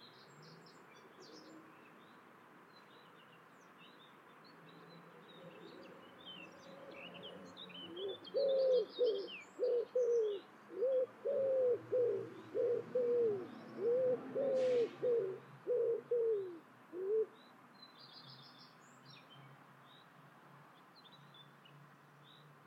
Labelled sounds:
Common Wood Pigeon (Columba palumbus)
- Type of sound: song